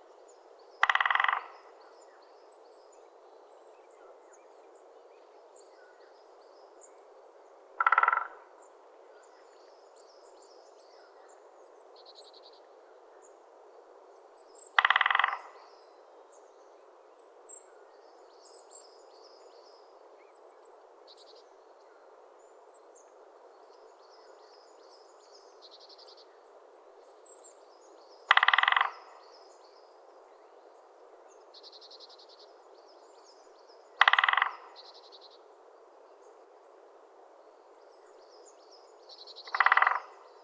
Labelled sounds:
Great Spotted Woodpecker (Dendrocopos major)
- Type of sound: drumming